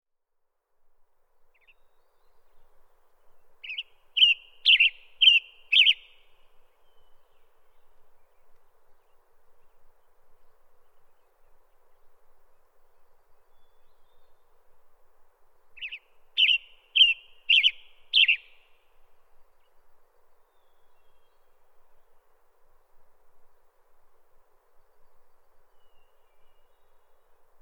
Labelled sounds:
Western Tanager (Piranga ludoviciana)
- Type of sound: song
- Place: May Lake, Yosemite NP, California, United States
- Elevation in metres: 2700
- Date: 2008-07-02 06:16